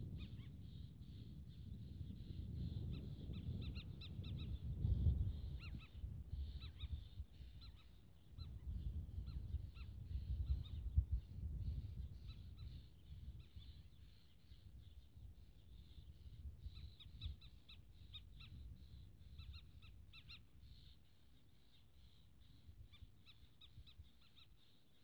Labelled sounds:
Little Owl (Athene noctua)
- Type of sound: call